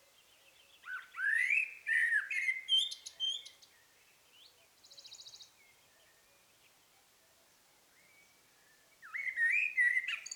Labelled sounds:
Common Blackbird (Turdus merula)
- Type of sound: song